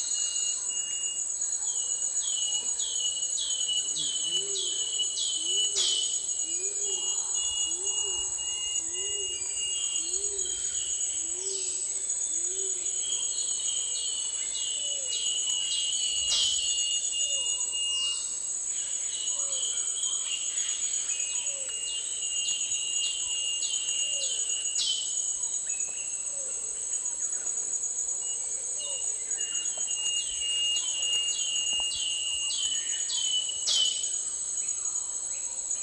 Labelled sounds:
Blue Jewel-babbler (Ptilorrhoa caerulescens)
- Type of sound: song